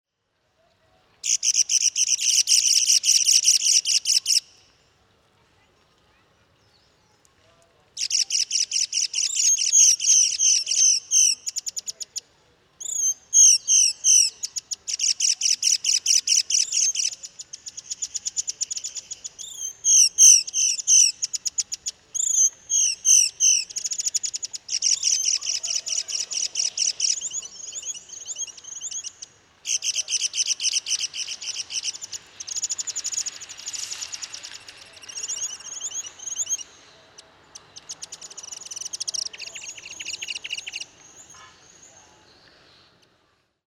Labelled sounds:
Rufous Sibia (Heterophasia capistrata)
- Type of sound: call
- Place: Sea Green Cafe, Uttarakhand, India
- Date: 2019-04-17 9:08